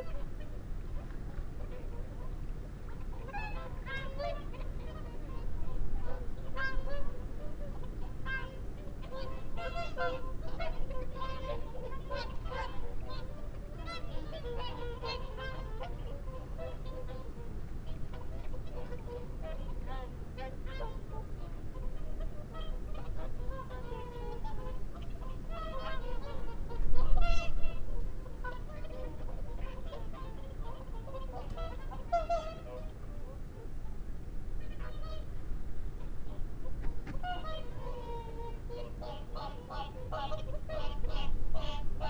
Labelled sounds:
Whooper Swan (Cygnus cygnus)